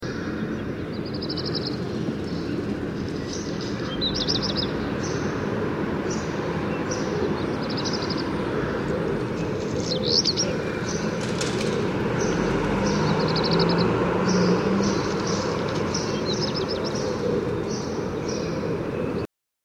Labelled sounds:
Black Redstart (Phoenicurus ochruros)
- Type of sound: song
- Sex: male
- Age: adult
- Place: Villeurbanne, Rhône, Auvergne-Rhône-Alpes, France
- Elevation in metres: 170
- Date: 2020-03-21 08:00